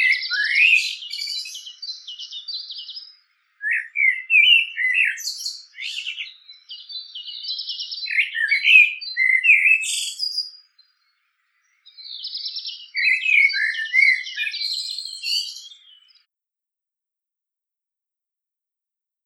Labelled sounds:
Common Blackbird (Turdus merula)
- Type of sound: song